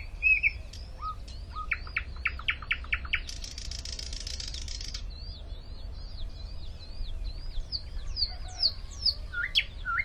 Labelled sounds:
Thrush Nightingale (Luscinia luscinia)
- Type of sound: song